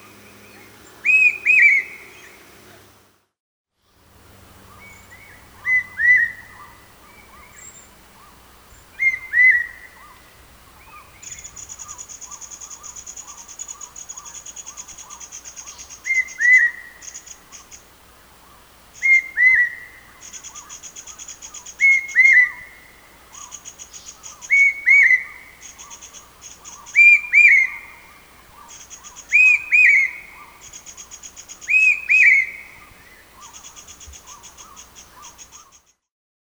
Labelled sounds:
Large Hawk-Cuckoo (Hierococcyx sparverioides)
- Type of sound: song